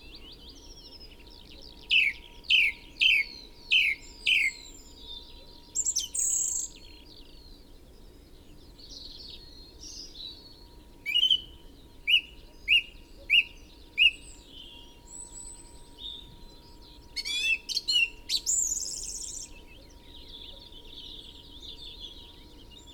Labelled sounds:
Song Thrush (Turdus philomelos)
- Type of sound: song